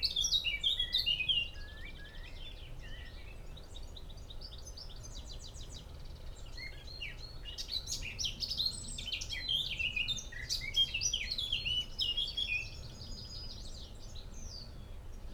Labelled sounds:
Eurasian Blackcap (Sylvia atricapilla)
- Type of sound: song